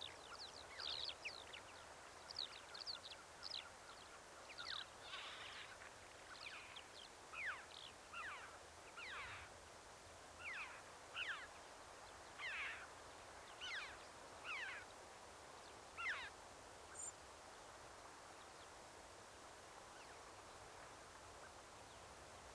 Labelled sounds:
Red-billed Chough (Pyrrhocorax pyrrhocorax)
- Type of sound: flight call